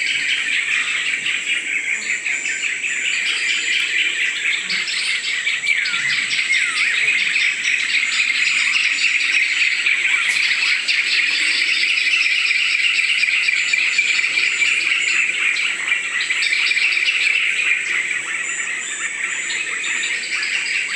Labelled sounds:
White-fronted Nunbird (Monasa morphoeus)
- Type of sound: call